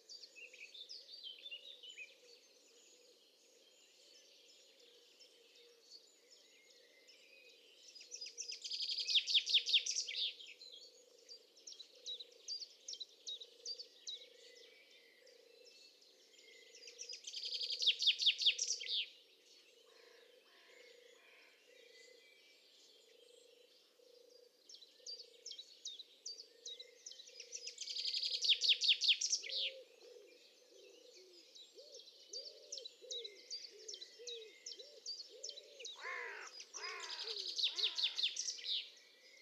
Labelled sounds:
Common Chaffinch (Fringilla coelebs)
- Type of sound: song